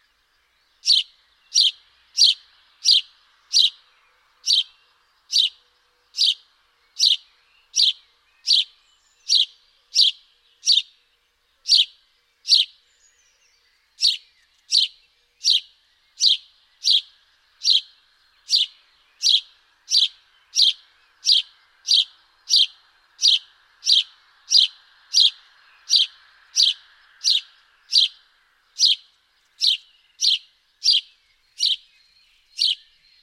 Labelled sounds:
House Sparrow (Passer domesticus)
- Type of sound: call